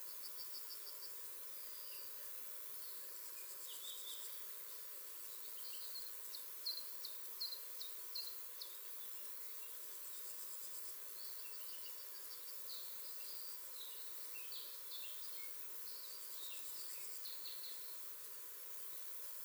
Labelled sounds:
Eurasian Blackcap (Sylvia atricapilla)
- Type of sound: song